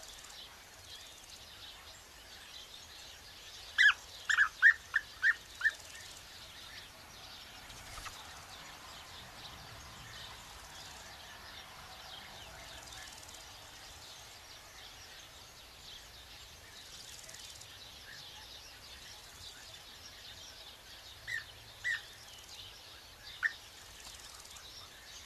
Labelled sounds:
European Bee-eater (Merops apiaster)